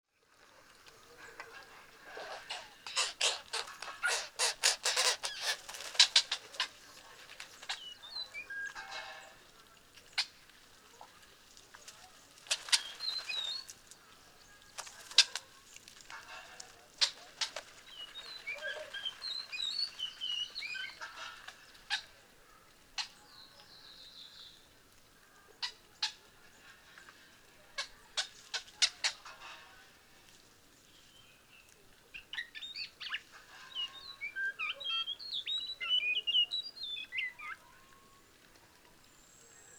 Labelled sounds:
Blue Whistling Thrush (Myophonus caeruleus)
- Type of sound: call
- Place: Tungnath, Uttarakhand, India
- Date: 2019-04-21 5:42